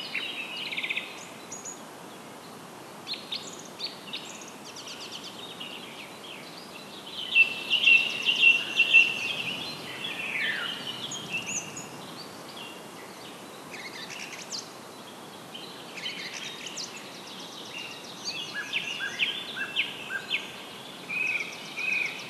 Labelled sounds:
Song Thrush (Turdus philomelos)
- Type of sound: song